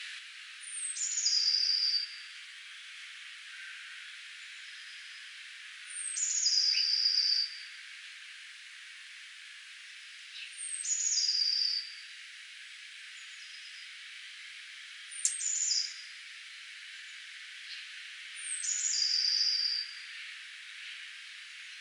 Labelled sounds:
Eurasian Blue Tit (Cyanistes caeruleus)
- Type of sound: song
- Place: Augsburg, Vogelmauer 13, Germany
- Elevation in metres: 480
- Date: 2016-01-25 10:00